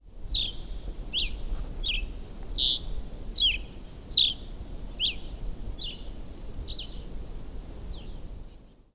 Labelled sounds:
Long-billed Pipit (Anthus similis)
- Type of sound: song
- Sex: male
- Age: adult
- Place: Wadi near Masafi, Ras al Khaimah, United Arab Emirates
- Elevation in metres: 550
- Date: 2022-02-16 08:30
- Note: Bird song flighting and passing right overhead, and then volume fading as bird moving away. Same bird as featured in XC715388 and XC715387